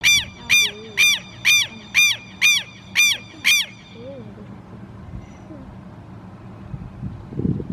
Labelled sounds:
Southern Lapwing (Vanellus chilensis)
- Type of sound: song
- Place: Salto, Salto, Uruguay
- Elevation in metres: 40
- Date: 2016-09-12 17:00